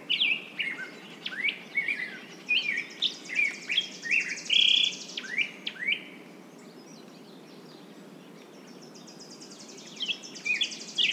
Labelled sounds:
Black-headed Grosbeak (Pheucticus melanocephalus)
- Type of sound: song